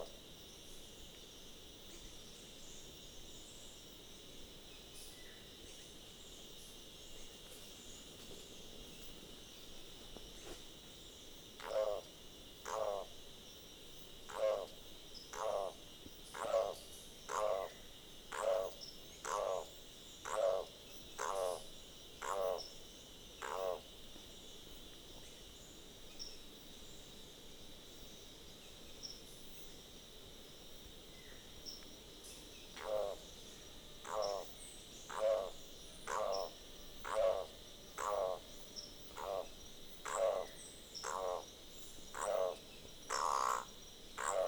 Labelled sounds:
Spot-billed Toucanet (Selenidera maculirostris)
- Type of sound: song